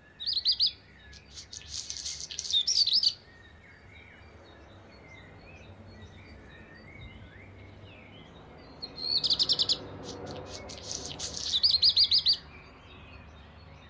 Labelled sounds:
Black Redstart (Phoenicurus ochruros)
- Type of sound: song